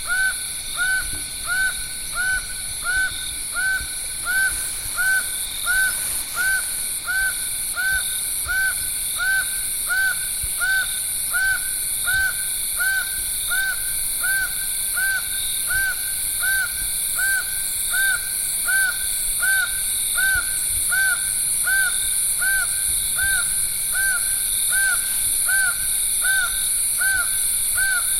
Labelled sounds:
Laughing Falcon (Herpetotheres cachinnans)
- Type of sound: song